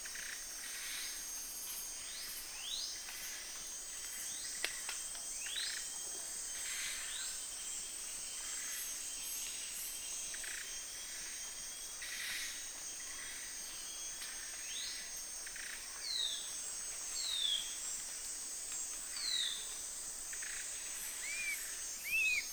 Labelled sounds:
Brown Nunlet (Nonnula brunnea)
- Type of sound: song